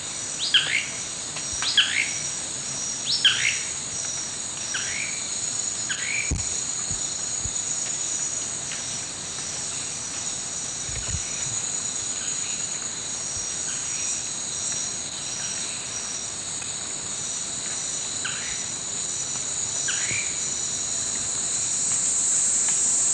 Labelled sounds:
Blue-crowned Manakin (Lepidothrix coronata)
- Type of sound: call